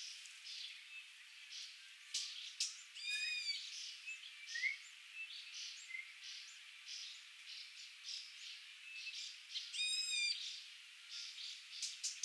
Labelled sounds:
Black Bulbul (Hypsipetes leucocephalus)
- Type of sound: call